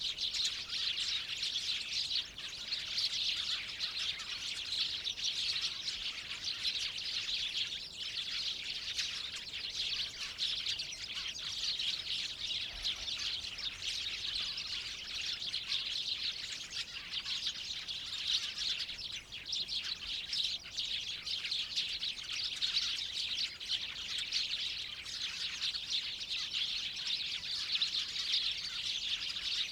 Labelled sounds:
Eurasian Tree Sparrow (Passer montanus)